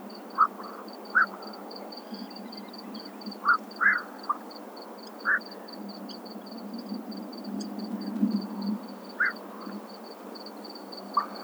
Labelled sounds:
Lichtenstein's Sandgrouse (Pterocles lichtensteinii)